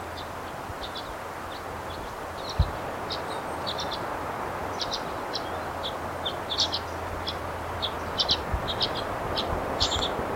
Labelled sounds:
Common Redpoll (Acanthis flammea)
- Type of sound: call
- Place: Gedser, Kroghage, Denmark
- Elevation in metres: 3
- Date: 2017-11-05 07:28
- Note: Bird on migration. A volume increase applied, as well as noise reduction using Audacity. It has been an incredibly good year, on migration. for arctic redpoll too - and I do find these two particular difficult to separate on call on migration. Resting or feeding birds can sometimes be ID - the arctic has higher pitched call but then again it needs to be a classic call and the right circumstances